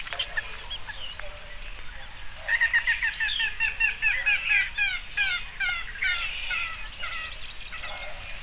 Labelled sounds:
Common Gallinule (Gallinula galeata)
- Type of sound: ID certainty 100%. (Archiv. tape 169 side A track 42 seq. A)